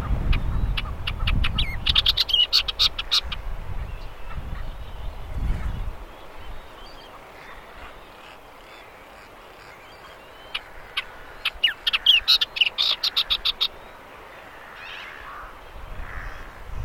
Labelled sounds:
Millerbird (Acrocephalus familiaris)
- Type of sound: song